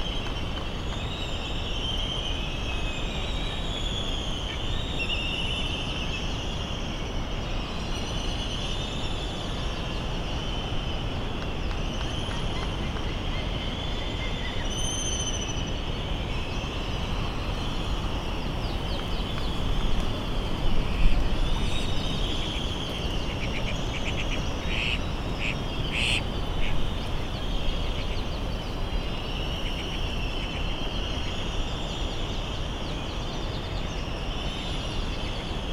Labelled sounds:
Laysan Duck (Anas laysanensis)
- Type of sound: call